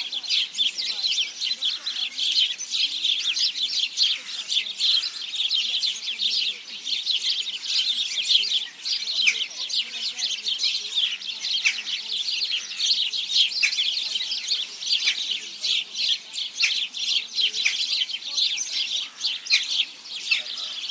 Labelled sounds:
House Sparrow (Passer domesticus)